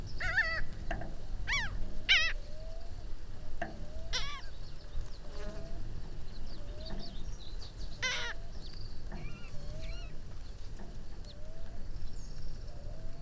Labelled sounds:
Laughing Gull (Leucophaeus atricilla)
- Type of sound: flight call
- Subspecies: megalopterus
- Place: Topolobampo, Ahome, Sinaloa, Mexico
- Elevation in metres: 0
- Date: 2019-08-07 09:00
- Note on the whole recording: wildtronics mono amplified TAscam DR 05 a group of gulls catching insects in flight